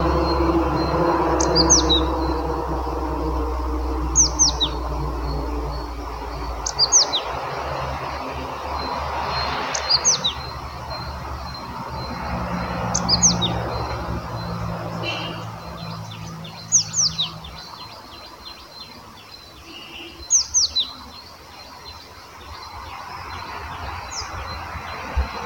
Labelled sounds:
Cinereous Tit (Parus cinereus)
- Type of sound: song
- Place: Bengaluru, Bangalore Urban, Karnataka, India
- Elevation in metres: 950
- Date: 2021-10-20 06:30